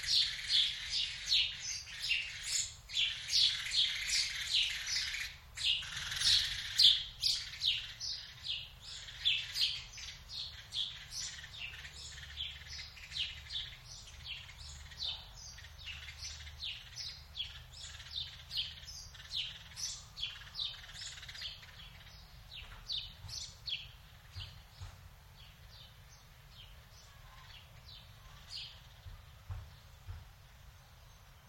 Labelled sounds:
House Sparrow (Passer domesticus)